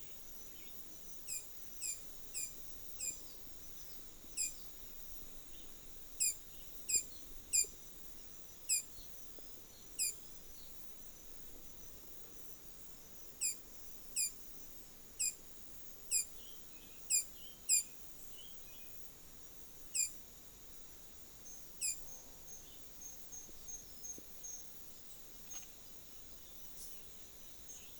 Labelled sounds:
Versicolored Emerald (Chrysuronia versicolor)
- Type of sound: song
- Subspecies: nitidifrons
- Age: adult
- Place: Iguaí, Bahia, Brazil
- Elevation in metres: 1000
- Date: 2023-01-29 17:21